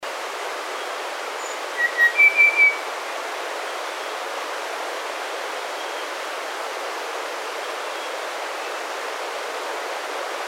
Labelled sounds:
Brown-chested Jungle Flycatcher (Cyornis brunneatus)
- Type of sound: song
- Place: Emei Feng, Fujian, China
- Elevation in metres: 1300
- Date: 2014-05-14 06:45
- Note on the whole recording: Same bird as XC186675, XC186673, XC186677, XC186678